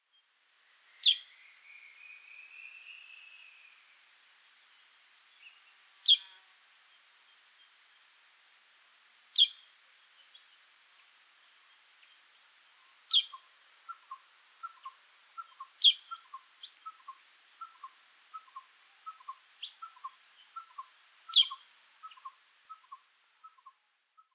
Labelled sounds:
Black-headed Bulbul (Brachypodius melanocephalos)
- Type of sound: call
- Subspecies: melanocephalos
- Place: Tad Fane, Paksong KM38, Champasak, Laos
- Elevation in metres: 950
- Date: 2022-01-29 16:30